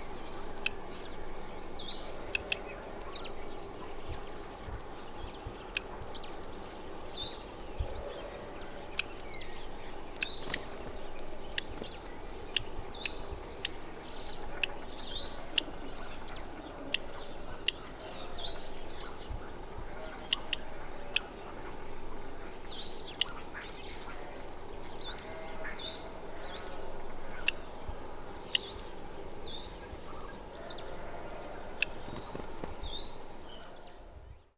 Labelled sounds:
Black Redstart (Phoenicurus ochruros)
- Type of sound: call